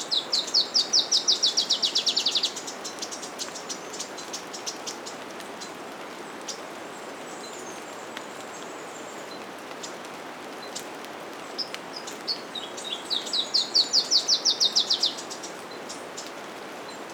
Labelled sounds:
Black-crested Warbler (Myiothlypis nigrocristata)
- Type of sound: song